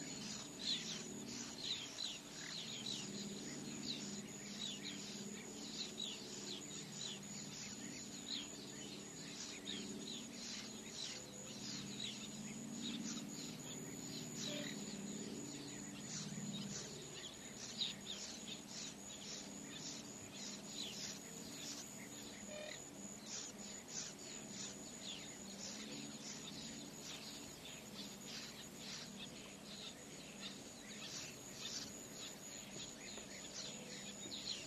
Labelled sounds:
Whiskered Tern (Chlidonias hybrida)